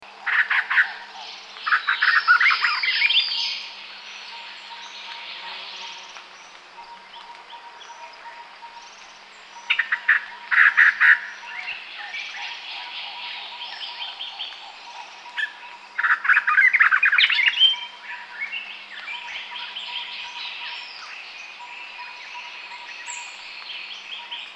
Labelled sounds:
Little Greenbul (Eurillas virens)
- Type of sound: song
- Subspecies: zombensis
- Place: Zomba Plateau, Southern Region, Malawi
- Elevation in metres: 1500
- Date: 2015-12-08 06:16